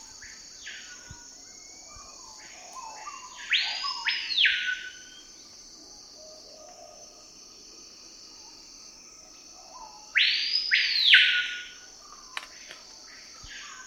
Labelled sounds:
Screaming Piha (Lipaugus vociferans)
- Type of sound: song
- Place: San Jose de Payamino (near San José de Payamino), Cantón de Loreto, Orellana, Ecuador
- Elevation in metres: 360
- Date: 2023-08-30 07:30